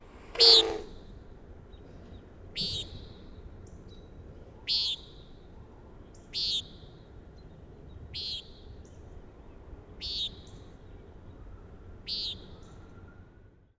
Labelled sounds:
Common Nighthawk (Chordeiles minor)
- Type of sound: flight call
- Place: Toronto, Toronto Division, Ontario, Canada
- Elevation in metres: 120
- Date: 2019-05-27 20:00